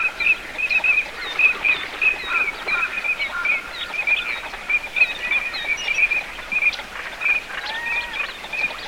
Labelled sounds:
Green-winged Teal (Anas carolinensis)
- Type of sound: call
- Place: Sequoyah NWR, OK, United States
- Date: 1998-03-20 07:00